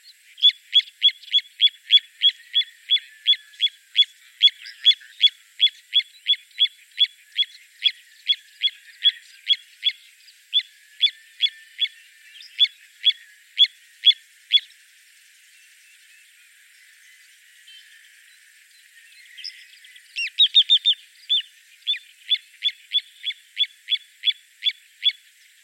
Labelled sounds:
Little Ringed Plover (Charadrius dubius)
- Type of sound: call
- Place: Bislig Airport, Philippines
- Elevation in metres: 10
- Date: 2016-05-28 16:30